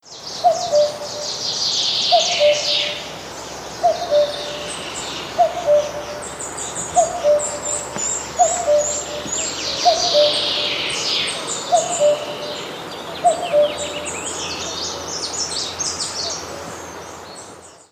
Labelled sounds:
Common Cuckoo (Cuculus canorus)
- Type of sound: song
- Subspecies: canorus
- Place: Abbasabad, Behshahr, Mazandaran Province, Iran
- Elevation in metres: 340
- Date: 2019-04-26 08:30